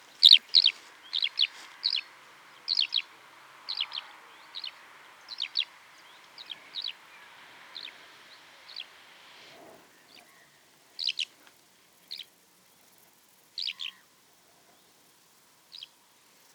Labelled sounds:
Eurasian Skylark (Alauda arvensis)
- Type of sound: flight call
- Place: Genêts, Manche, Normandie, France
- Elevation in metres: 0
- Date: 2019-08-25 07:30